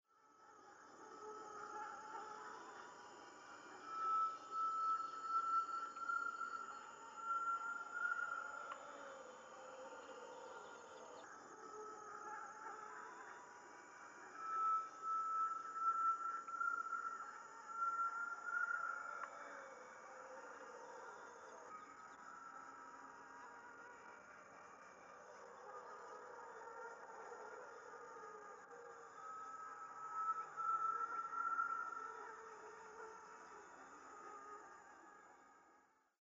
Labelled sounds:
Great Tinamou (Tinamus major)
- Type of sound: song
- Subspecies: latifrons
- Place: Cerro Cimalon (PN Manglares-Churute), Guayas, Ecuador
- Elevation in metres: 200
- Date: 1996-09-06 18:15
- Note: Project Ortalis '96